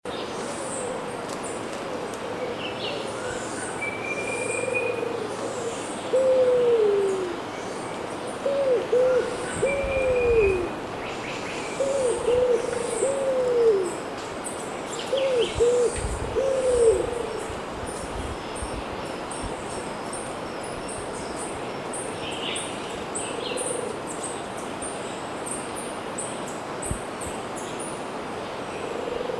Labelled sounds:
Scaly-naped Pigeon (Patagioenas squamosa)
- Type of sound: call, song
- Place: Casa Cubuy, El Yunque NP, Puerto Rico
- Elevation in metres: 400
- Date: 2009-04-04 06:45
- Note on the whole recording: Long song and growls from several individuals in montane, disturbed humid forest. A very quiet song